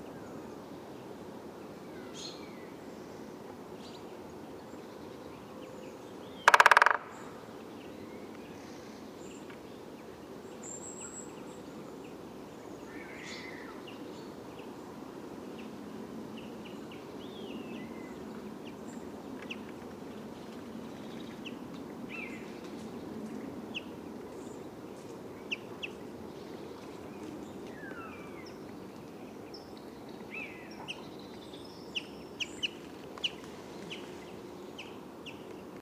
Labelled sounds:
Great Spotted Woodpecker (Dendrocopos major)
- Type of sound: drumming